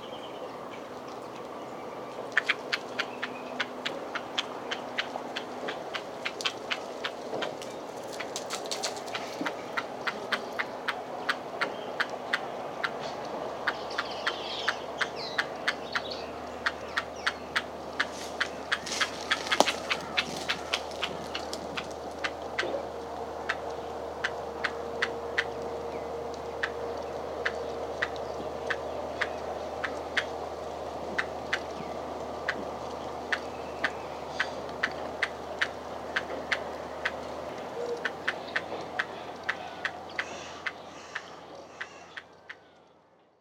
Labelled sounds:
European Nightjar (Caprimulgus europaeus)